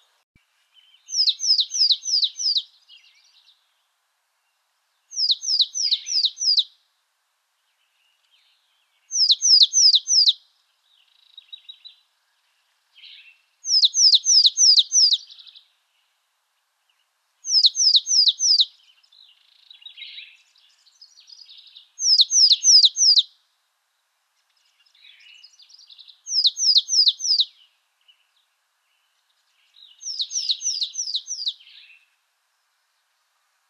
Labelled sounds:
Dark-eyed Junco (Junco hyemalis)
- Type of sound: song